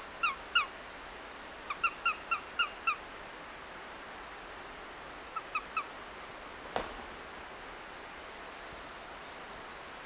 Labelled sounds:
Eurasian Sparrowhawk (Accipiter nisus)
- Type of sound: call